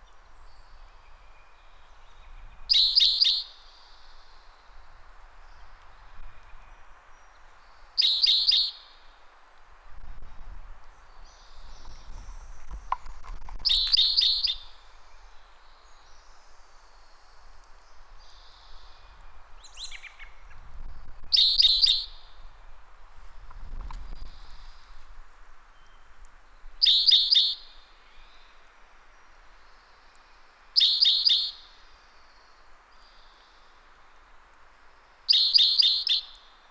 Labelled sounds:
Spotted Towhee (Pipilo maculatus)
- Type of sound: song